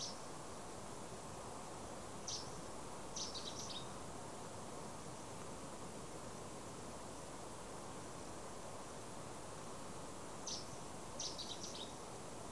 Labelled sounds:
Cetti's Warbler (Cettia cetti)
- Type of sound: song